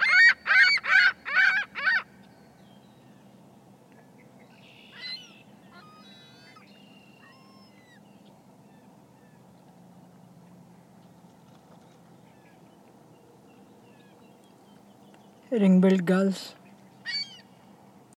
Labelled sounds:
Ring-billed Gull (Larus delawarensis)
- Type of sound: song